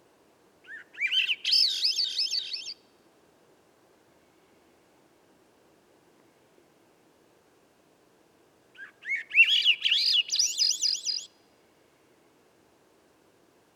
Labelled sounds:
Swainson's Thrush (Catharus ustulatus)
- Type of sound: song